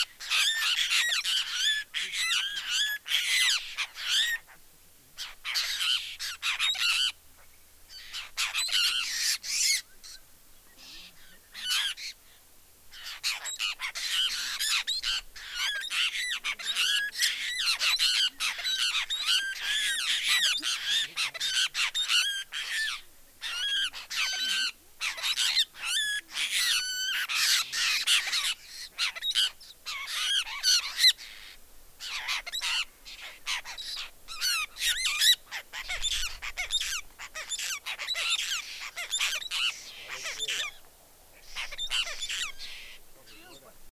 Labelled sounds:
Apostlebird (Struthidea cinerea)
- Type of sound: call